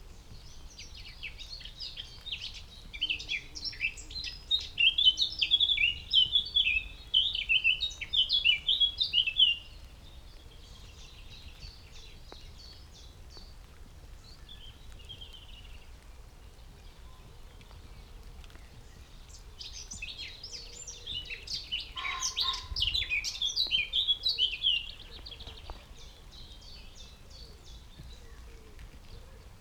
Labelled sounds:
Eurasian Blackcap (Sylvia atricapilla)
- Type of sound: song
- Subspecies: atricapilla
- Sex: male
- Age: adult
- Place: Ryedale District (near West Lutton), North Yorkshire, England, United Kingdom
- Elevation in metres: 100
- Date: 2021-04-30 07:16
- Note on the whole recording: Blackcap song ... pre-amped minijack mics in SASS to Olympus LS 14 ... unattended extended unedited recording ... background noise ... sleeting